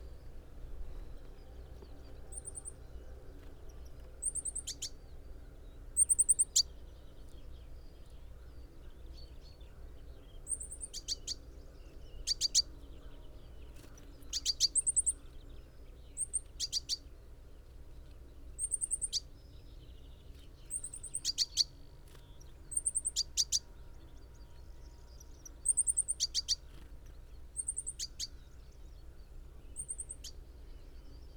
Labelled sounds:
Great Tit (Parus major)
- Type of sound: call
- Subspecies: newtoni
- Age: adult
- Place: Ryedale District (near Helperthorpe), North Yorkshire, England, United Kingdom
- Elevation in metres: 80
- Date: 2021-03-04 08:29
- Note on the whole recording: Great tit call ... dpa 4060s in parabolic to MixPre3 ... not edited ... background noise ... voice